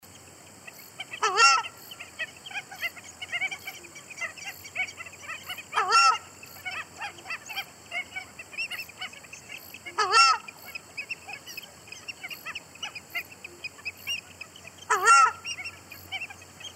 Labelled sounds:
Southern Screamer (Chauna torquata)
- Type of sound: song
- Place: Tanquã, Rio Piracicaba, Piracicaba, São Paulo, Brazil
- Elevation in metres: 460
- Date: 2013-09-09 18:00